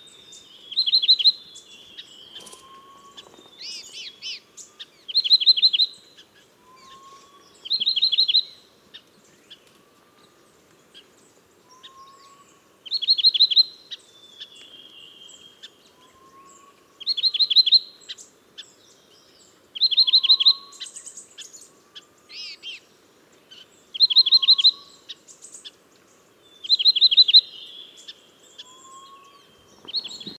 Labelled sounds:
Green Shrike-babbler (Pteruthius xanthochlorus)
- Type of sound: song